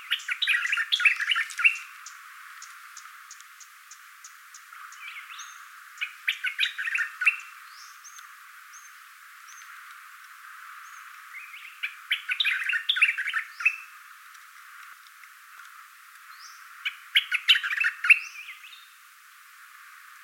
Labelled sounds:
Stripe-throated Bulbul (Pycnonotus finlaysoni)
- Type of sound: song